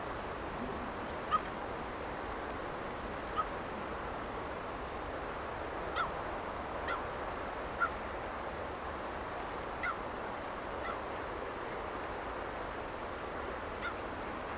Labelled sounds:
Slender-billed Gull (Chroicocephalus genei)
- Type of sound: nocturnal flight call
- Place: Arrondissement d'Arles (near Arles), Bouches-du-Rhone, Provence-Alpes-Côte d'Azur, France
- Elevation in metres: 0
- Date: 2022-04-05 06:00